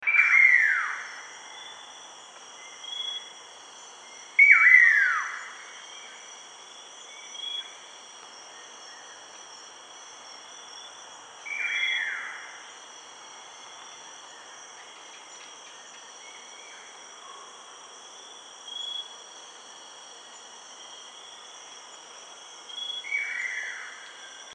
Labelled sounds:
Great Eared Nightjar (Lyncornis macrotis)
- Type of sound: flight call, song
- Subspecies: bourdilloni
- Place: Nr Neriamangalam, Ernakulam, Kerala, India
- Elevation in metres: 100
- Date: 2016-02-02 18:50